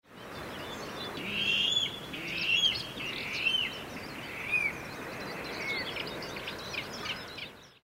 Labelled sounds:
Water Rail (Rallus aquaticus)
- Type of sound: Groaning/piglet call
- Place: k2p13, Meijendel, Wassenaar, ZH, Netherlands
- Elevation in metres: 3
- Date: 2011-06-02 06:40
- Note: One call during ten minutes of recording [52.129, 4.315]